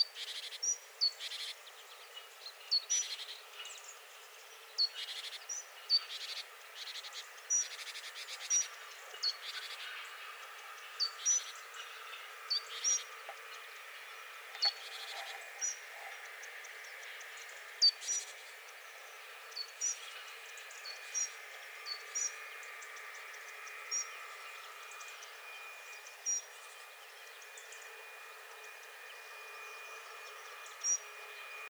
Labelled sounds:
Dunnock (Prunella modularis)
- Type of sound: call